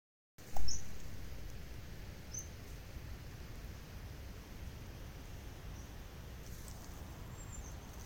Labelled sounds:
Water Pipit (Anthus spinoletta)
- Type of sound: call
- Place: Torre Pallavicina, Province of Bergamo, Lombardy, Italy
- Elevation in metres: 90
- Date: 2023-11-12 16:30